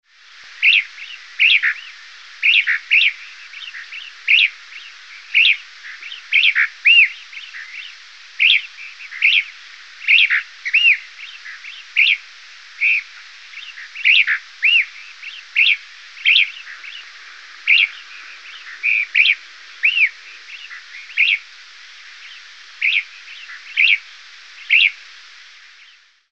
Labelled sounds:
Chilean Elaenia (Elaenia chilensis)
- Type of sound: song
- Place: PN Lago Puelo, Chubut, Argentina